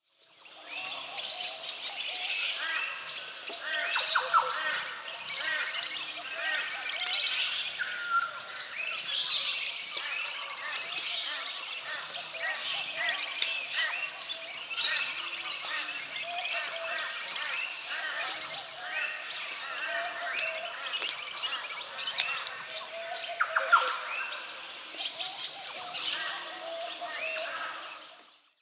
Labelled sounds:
Crimson Finch (Neochmia phaeton)
- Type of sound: call
- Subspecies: evangelinae
- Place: Twelve Mile Lagoon, Lakefield National Park, Queensland, Australia
- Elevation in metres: 50
- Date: 2018-09-02 07:00